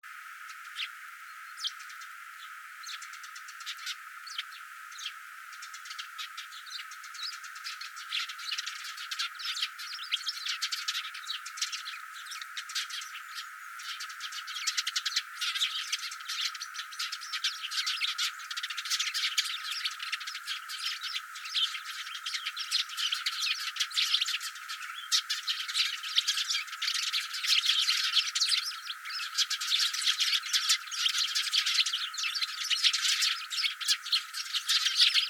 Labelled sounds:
Eurasian Tree Sparrow (Passer montanus)
- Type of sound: call, song
- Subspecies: montanus
- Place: Cheboksary, gorod Cheboksary, Республика Чувашская - Чувашия, Russian Federation
- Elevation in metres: 190
- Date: 2014-11-12 11:30